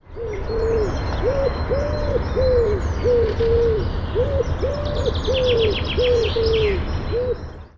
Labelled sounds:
Common Wood Pigeon (Columba palumbus)
- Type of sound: song
- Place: Staupshaugen, Levanger, Nord-Trøndelag, Norway
- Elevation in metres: 20
- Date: 2015-05-14 07:00